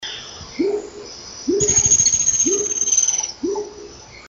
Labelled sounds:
Spotted Piculet (Picumnus pygmaeus)
- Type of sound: song
- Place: Uruçuí, Piauí state, Brazil
- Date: 2005-01-21 06:30